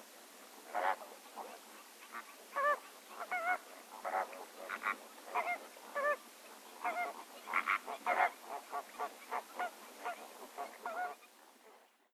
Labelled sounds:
Greater Flamingo (Phoenicopterus roseus)
- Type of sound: call